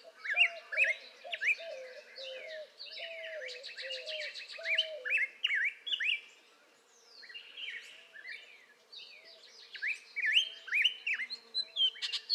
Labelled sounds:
Streak-backed Oriole (Icterus pustulatus)